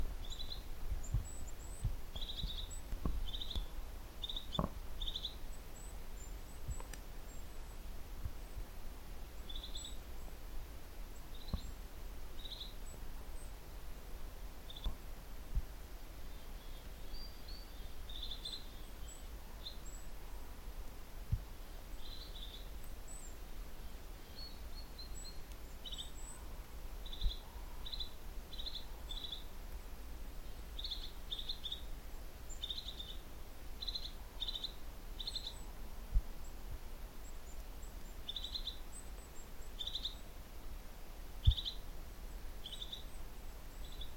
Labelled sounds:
European Crested Tit (Lophophanes cristatus)
- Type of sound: call
- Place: Uppsala, Uppsala län, Sweden
- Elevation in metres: 50
- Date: 2020-12-02 09:30